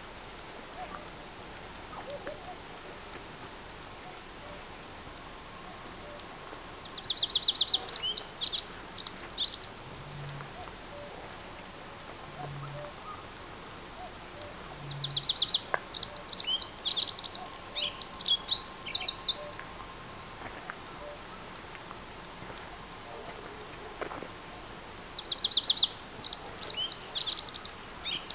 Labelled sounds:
Olive-backed Pipit (Anthus hodgsoni)
- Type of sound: song